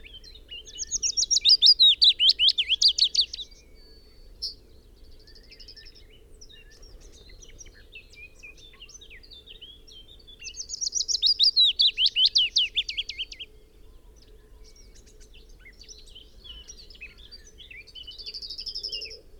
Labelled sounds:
Willow Warbler (Phylloscopus trochilus)
- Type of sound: song